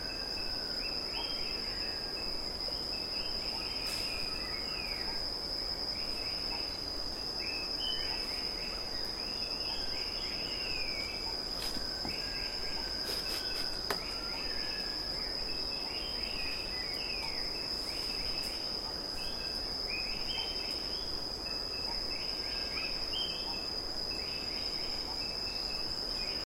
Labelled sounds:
Honeyguide Greenbul (Baeopogon indicator)
- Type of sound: song